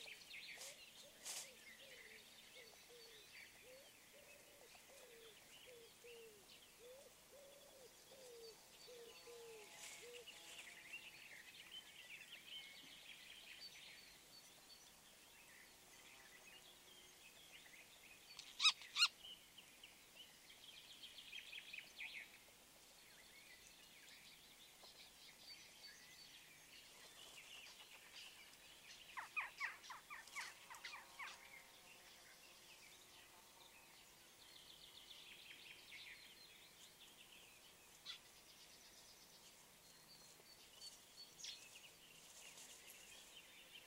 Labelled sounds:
Red-backed Shrike (Lanius collurio)